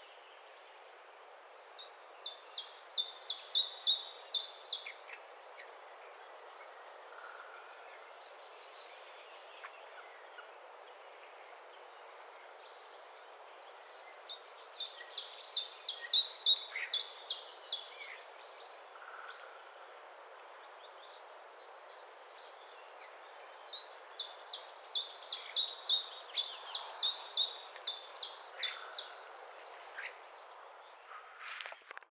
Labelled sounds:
Common Chiffchaff (Phylloscopus collybita)
- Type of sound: song